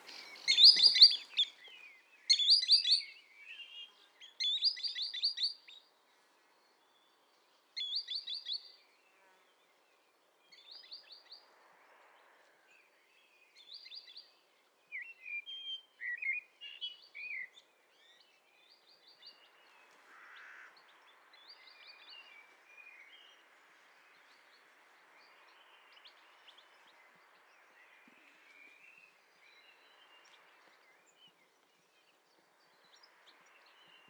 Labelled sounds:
Green Sandpiper (Tringa ochropus)
- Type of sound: flight call
- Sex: male
- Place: Ersa, Haute-Corse, Corsica, France
- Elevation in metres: 0
- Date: 2019-04-14 07:00